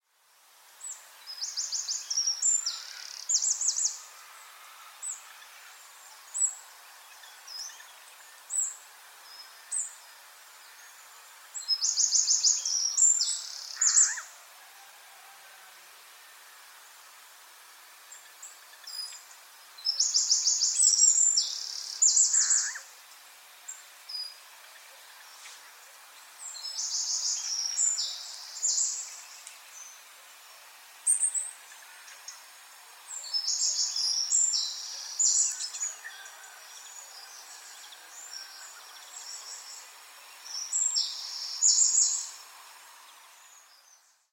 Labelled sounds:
Eurasian Wren (Troglodytes troglodytes)
- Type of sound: song
- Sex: male
- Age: adult
- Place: Barco, Guimarães, Braga, Portugal
- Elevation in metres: 140
- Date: 2023-02-26 10:40